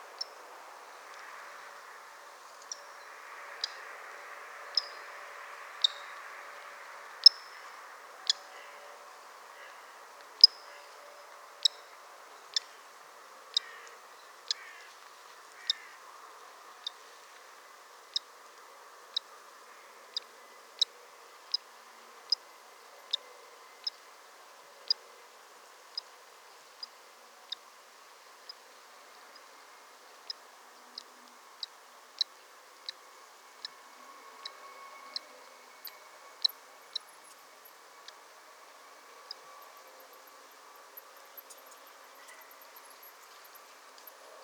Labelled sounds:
Common Kestrel (Falco tinnunculus)
- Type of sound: call, flight call, short calls
- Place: Davron, Yvelines, Île-de-France, France
- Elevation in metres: 110
- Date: 2021-09-03 07:00